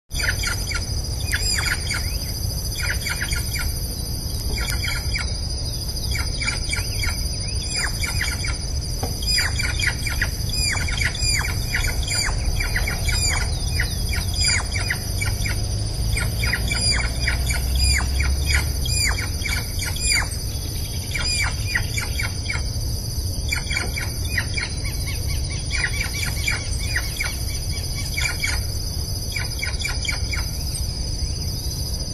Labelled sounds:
Plush-crested Jay (Cyanocorax chrysops)
- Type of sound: call
- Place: Desembocadura del Arroyo San Antonio, Uruguay
- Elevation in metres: 10
- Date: 2014-08-12 11:00